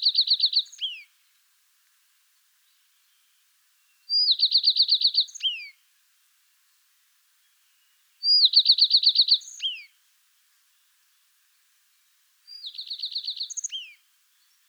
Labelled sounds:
Yellow-eyed Junco (Junco phaeonotus)
- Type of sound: song